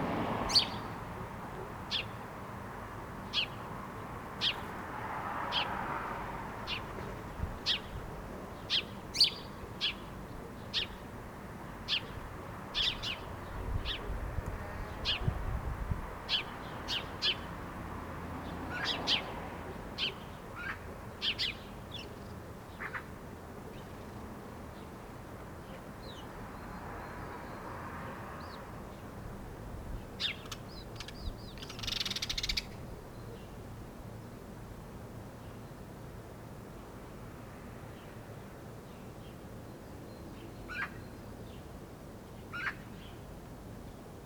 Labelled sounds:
House Sparrow (Passer domesticus)